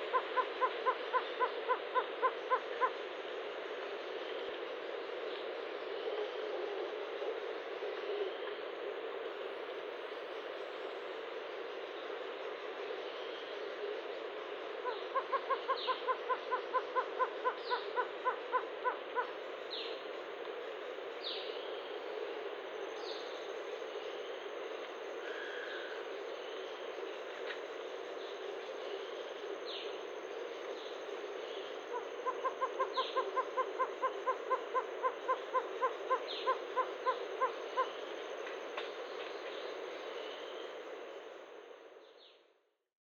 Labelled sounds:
Slaty-tailed Trogon (Trogon massena)
- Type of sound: subsong